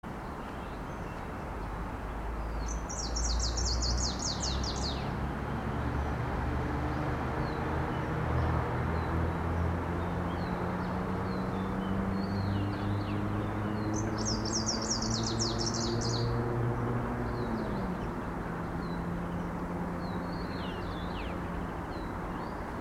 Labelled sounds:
Greenish Warbler (Phylloscopus trochiloides)
- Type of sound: song
- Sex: male
- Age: adult
- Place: Cheboksary, Gorod Cheboksary, Chuvashia, Russian Federation
- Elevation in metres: 150
- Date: 2020-04-21 09:30